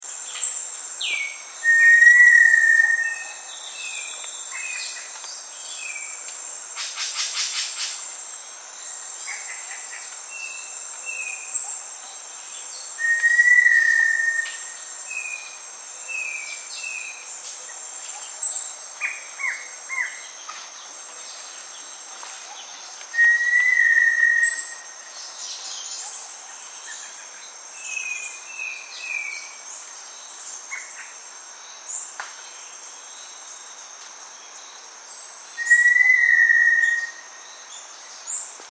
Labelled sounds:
Little Tinamou (Crypturellus soui)
- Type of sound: song
- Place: Puntarenas, Costa Rica
- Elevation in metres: 260
- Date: 2012-08-18 08:30